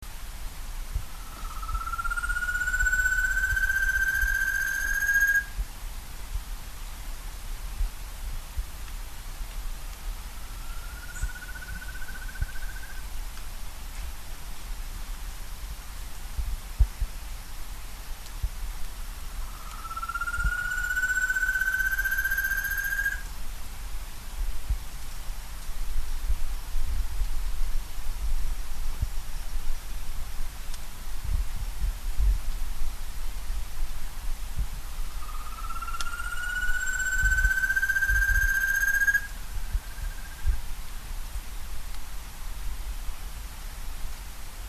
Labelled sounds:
Rufous-tailed Antthrush (Chamaeza ruficauda)
- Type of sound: song
- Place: RPPN Prima Luna, Nova Trento, Santa Catarina, Brazil
- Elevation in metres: 900
- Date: 2010-03-25 12:35